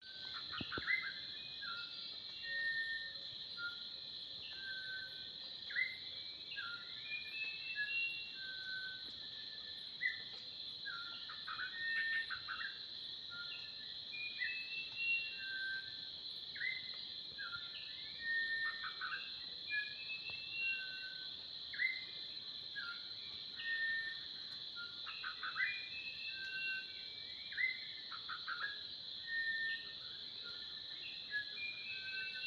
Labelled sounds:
Brown Illadopsis (Illadopsis fulvescens)
- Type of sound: song
- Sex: male
- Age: adult
- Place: Minziro Forest Reserve, Missenyi, Kagera Region, Tanzania
- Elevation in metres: 1300
- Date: 2023-05-23 6:39
- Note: dawn chorus